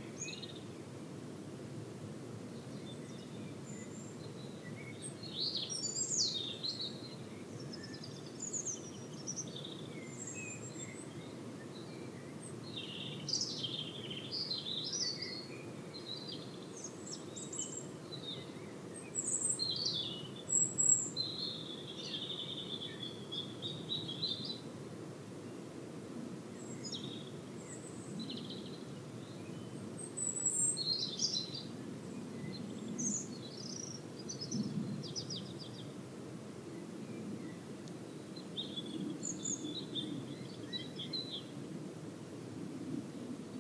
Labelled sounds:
European Robin (Erithacus rubecula)